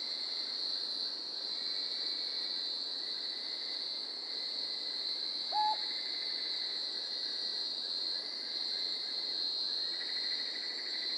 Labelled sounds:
Sunda Scops Owl (Otus lempiji)
- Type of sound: call